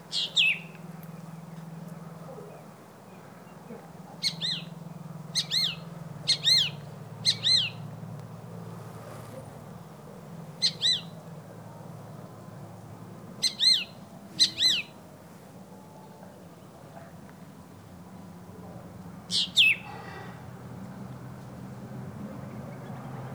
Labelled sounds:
Black Drongo (Dicrurus macrocercus)
- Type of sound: call
- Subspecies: macrocercus
- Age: adult
- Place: Kachchh (near Nani Aral), Gujarat, India
- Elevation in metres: 80
- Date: 2023-01-26 18:15